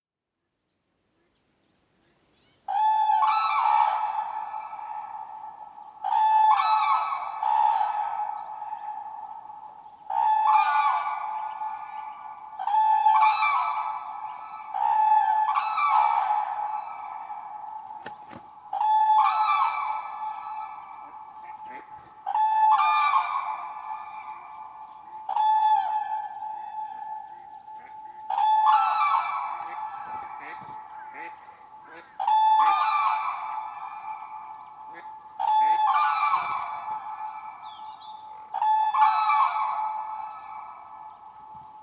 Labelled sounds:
Common Crane (Grus grus)
- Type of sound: call
- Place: Sönnerstgrundet, Umeå, Västerbottens län, Sweden
- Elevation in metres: 0
- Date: 2021-08-30 10:00